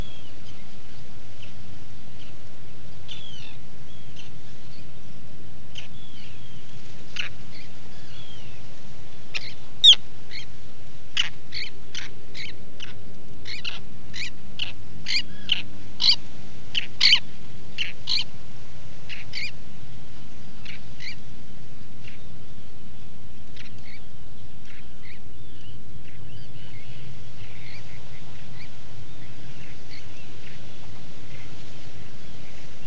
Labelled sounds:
Roseate Tern (Sterna dougallii)
- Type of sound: flight call
- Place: Carne, Wexford, County Wexford, Ireland
- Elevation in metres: 0
- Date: 2022-07-10 07:00